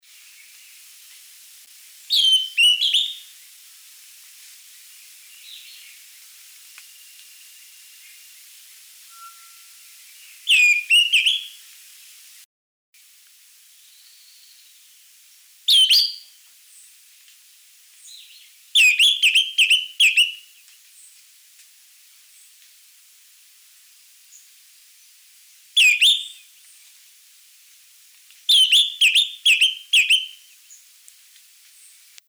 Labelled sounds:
Greenish Schiffornis (Schiffornis virescens)
- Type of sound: song
- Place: Boraceia Biological Station, SP state, Brazil
- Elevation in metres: 950
- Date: 1996-09-30 11:00